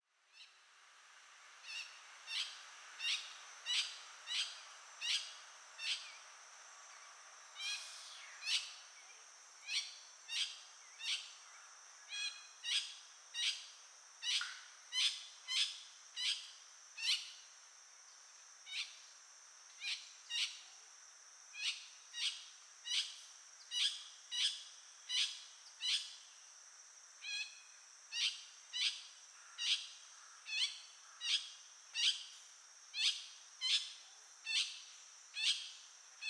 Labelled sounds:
Long-tailed Parakeet (Psittacula longicauda)
- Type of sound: call
- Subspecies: tytleri
- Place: Kalatang, South Andaman County, Andaman and Nicobar Islands, India
- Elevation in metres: 90
- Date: 2022-12-12 12:30